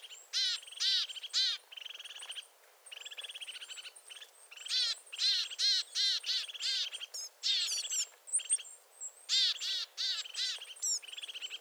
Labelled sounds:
Willow Tit (Poecile montanus)
- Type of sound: call
- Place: Giswil, Obwalden, Obwalden, Switzerland
- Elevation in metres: 1400
- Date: 2022-11-08 15:00